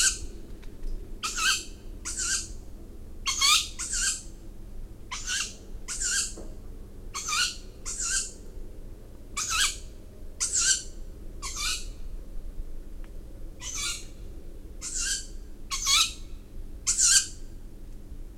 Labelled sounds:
Tawny Owl (Strix aluco)
- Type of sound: begging call